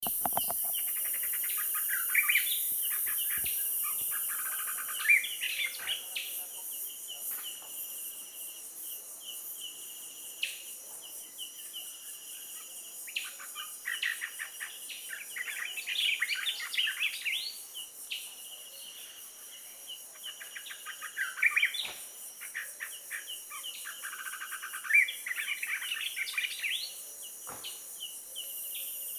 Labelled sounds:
Little Greenbul (Eurillas virens)
- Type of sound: song
- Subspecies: virens
- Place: Primate Lodge, Kibale Forest National Park, Uganda
- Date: 2010-06-22 17:24